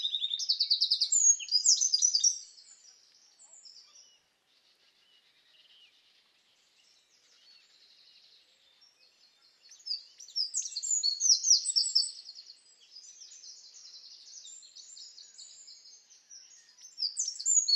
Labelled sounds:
Eurasian Wren (Troglodytes troglodytes)
- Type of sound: song